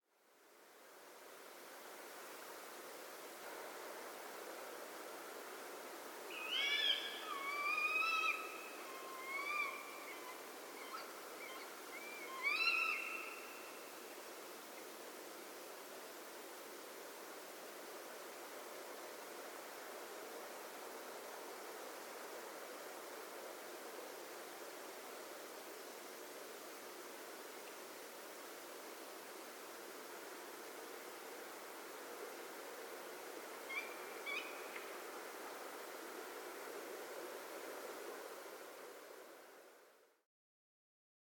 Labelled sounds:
Tawny Owl (Strix aluco)
- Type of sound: call
- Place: Hällögern; Västerbotten, Sweden
- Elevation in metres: 0
- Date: 2021-09-26 21:30